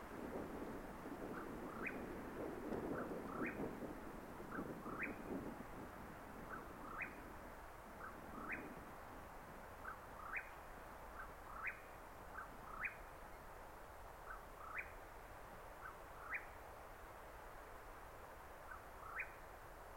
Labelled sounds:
Mexican Whip-poor-will (Antrostomus arizonae)
- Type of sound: call